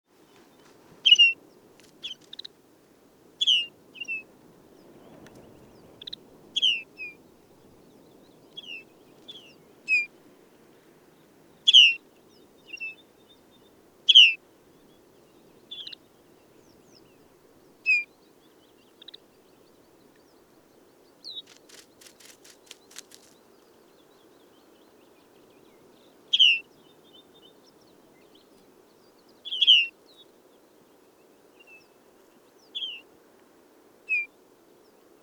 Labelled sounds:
Lapland Longspur (Calcarius lapponicus)
- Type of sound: Call
- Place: Tavvavuoma, Lappland, Sweden
- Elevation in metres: 547
- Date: 2010-06-22 03:19